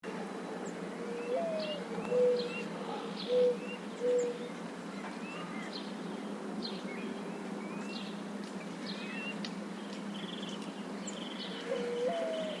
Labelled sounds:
Mourning Dove (Zenaida macroura)
- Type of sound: song
- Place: Altadena residence, Los Angeles Cty., California, United States
- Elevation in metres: 460
- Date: 2012-06-29 06:50
- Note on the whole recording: Natural cooing song. Bird perched in neighboring tree - recorded from residential backyard. Filtered below 150 Hz to remove distant ambient street noise